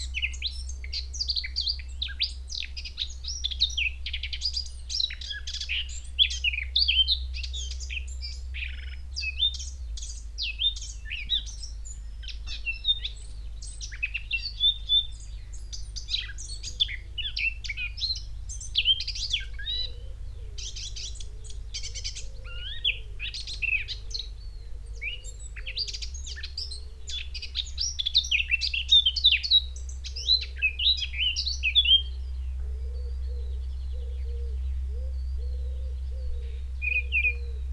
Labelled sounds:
Eurasian Blackcap (Sylvia atricapilla)
- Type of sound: song